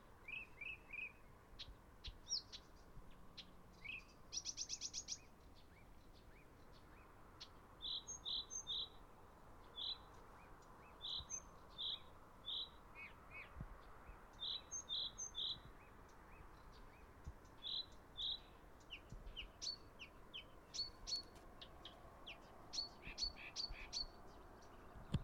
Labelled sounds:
Blyth's Reed Warbler (Acrocephalus dumetorum)
- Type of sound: song